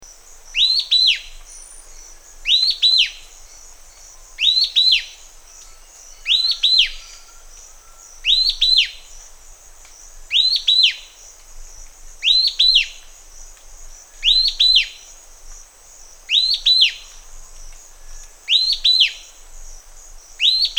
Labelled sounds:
Dot-backed Antbird (Hylophylax punctulatus)
- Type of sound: canto
- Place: Abunã - Transecto 11 - ME, Porto Velho-RO, Rondônia, Brazil
- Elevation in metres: 115
- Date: 2015-11-07 09:55
- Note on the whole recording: habitat:Amazônia - Terra Firme; recorder:Sony PCM-M10; microphone:Sennheiser ME-066; volume setting:6.; weather:Nublado